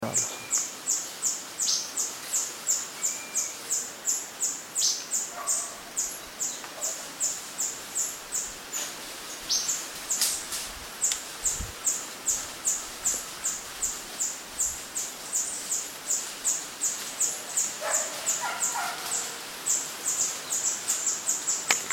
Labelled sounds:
Blue-chested Hummingbird (Polyerata amabilis)
- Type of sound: song
- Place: Vegachí, Antioquia, Colombia
- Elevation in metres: 900
- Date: 2016-03-09 07:30